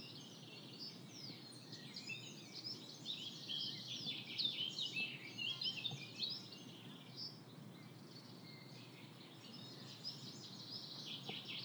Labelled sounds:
Eurasian Blackcap (Sylvia atricapilla)